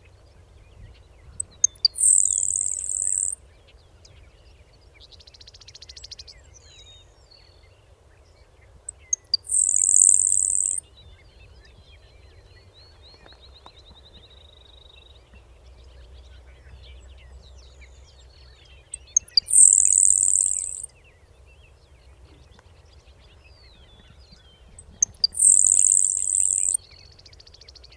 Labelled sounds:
Grasshopper Sparrow (Ammodramus savannarum)
- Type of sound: song